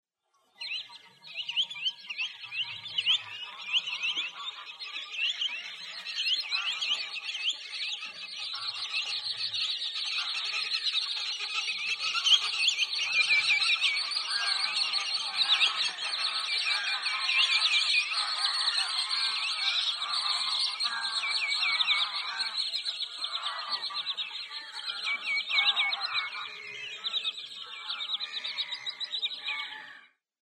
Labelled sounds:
Spotted Redshank (Tringa erythropus)
- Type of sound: flight call
- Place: Hjälstaviken, Uppland, Sweden
- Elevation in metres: 50
- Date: 2011-07-12 21:00
- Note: Group of waders leaving feeding site in the evening. The lower-pitched calls are also made by Spotted Redshanks (see also XC83171)